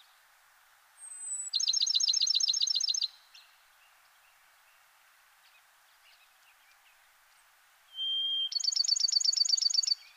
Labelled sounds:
Bachman's Sparrow (Peucaea aestivalis)
- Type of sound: song